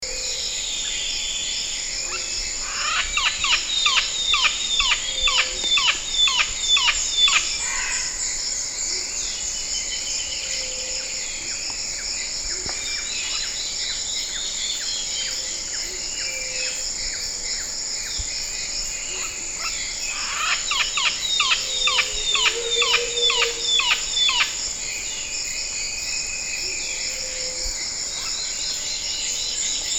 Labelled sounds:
Red-fan Parrot (Deroptyus accipitrinus)
- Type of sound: song
- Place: Pacajá, Pacajá, Pará, Brazil
- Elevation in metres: 110
- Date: 2015-01-27 07:00